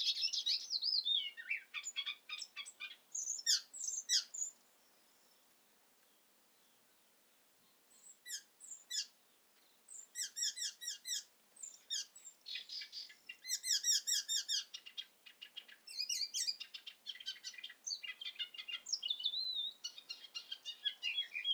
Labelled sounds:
Icterine Warbler (Hippolais icterina)
- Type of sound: song